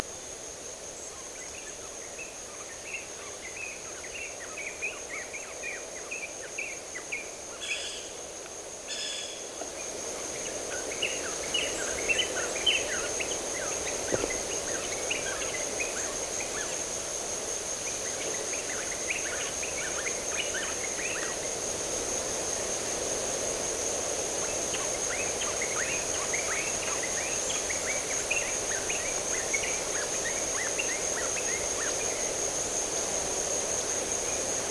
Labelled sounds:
Sclater's Wren (Campylorhynchus humilis)
- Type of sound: call, song
- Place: Barra de Potosí, Petatlán, Guerrero, Mexico
- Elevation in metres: 10
- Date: 2021-12-13 09:00